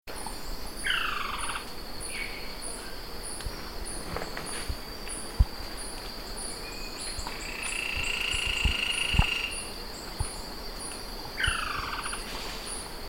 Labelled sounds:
Masked Trogon (Trogon personatus)
- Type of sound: call
- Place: Cerros del Sira, Peru
- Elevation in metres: 1570
- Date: 2010-08-03 08:30